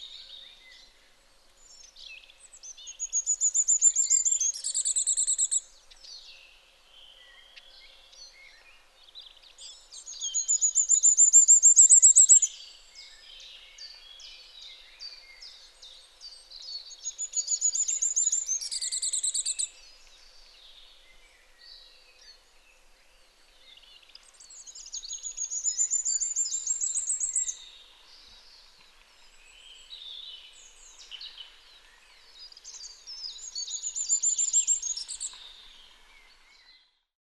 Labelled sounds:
Common Firecrest (Regulus ignicapilla)
- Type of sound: song